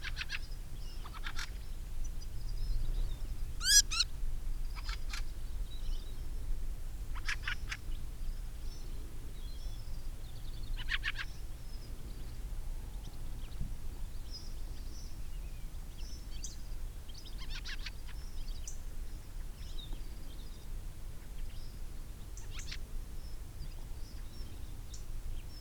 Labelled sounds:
Fieldfare (Turdus pilaris)
- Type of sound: call, flight call
- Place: Ryedale District (near West Lutton), North Yorkshire, England, United Kingdom
- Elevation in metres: 100
- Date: 2011-11-05 08:10
- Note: Fieldfare calls ... not filtered ... parabolic